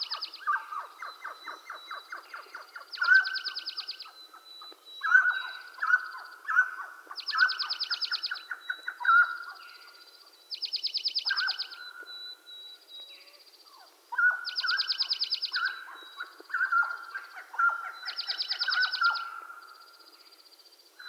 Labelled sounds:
Dark-eyed Junco (Junco hyemalis)
- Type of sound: song